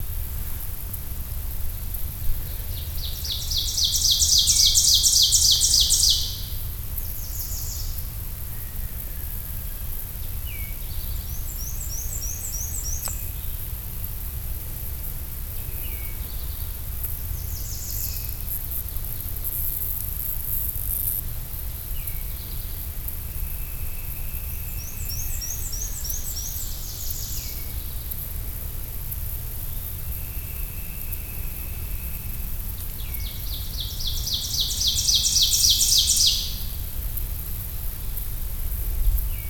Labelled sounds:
Ovenbird (Seiurus aurocapilla)
- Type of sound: song
- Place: Fourway, Rappahannock County, Virginia, United States
- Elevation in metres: 850
- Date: 2023-04-29 13:32